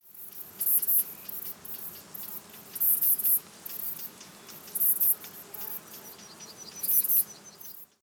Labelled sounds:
Ephippiger diurnus
- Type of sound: calling song
- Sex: male
- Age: adult
- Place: Mélagues, Aveyron, Occitanie, France
- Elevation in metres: 900
- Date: 2020-07-19 13:15